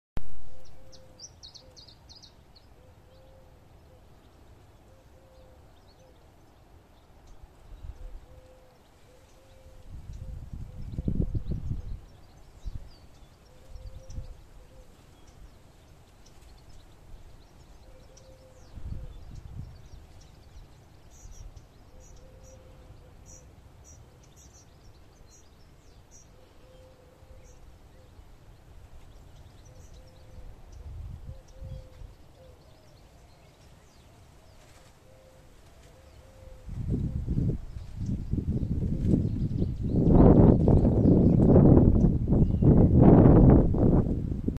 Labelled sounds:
Iberian Chiffchaff (Phylloscopus ibericus)
- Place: Bajo Guadalquivir (near Rota), Cádiz, Andalucía, Spain
- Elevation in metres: 10
- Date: 2021-03-21 09:00